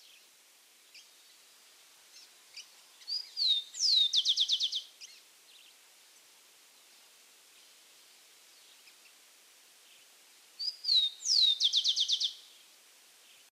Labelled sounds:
Rufous-collared Sparrow (Zonotrichia capensis)
- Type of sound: song